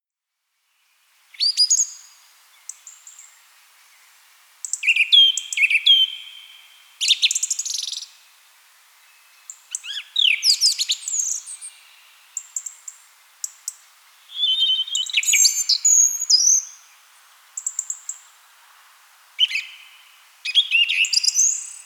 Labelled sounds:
Song Thrush (Turdus philomelos)
- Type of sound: song
- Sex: male
- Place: Gmina Oborniki Śląskie (near Oborniki Śląskie), trzebnicki, Województwo dolnośląskie, Poland
- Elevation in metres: 170
- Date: 2017-04-30 20:00
- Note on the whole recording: High and low pass filter, noise reduction, 2:09 Scolopax rusticola